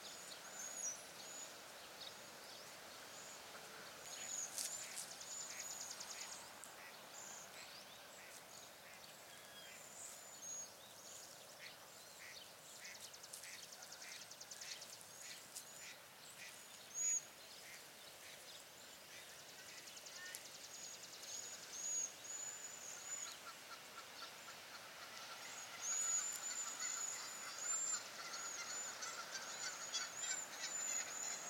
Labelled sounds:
Cedar Waxwing (Bombycilla cedrorum)
- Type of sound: call